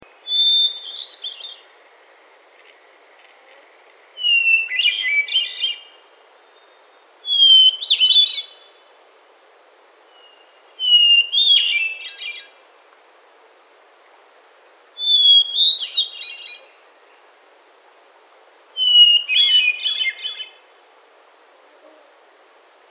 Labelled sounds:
Hermit Thrush (Catharus guttatus)
- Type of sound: call, song
- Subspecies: auduboni
- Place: Jackson County, Colorado, United States
- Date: 2007-06-25 21:30